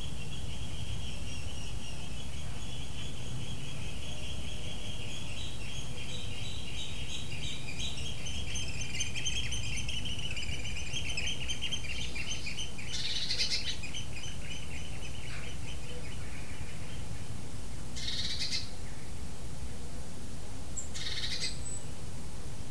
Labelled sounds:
Eurasian Oystercatcher (Haematopus ostralegus)
- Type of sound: flight call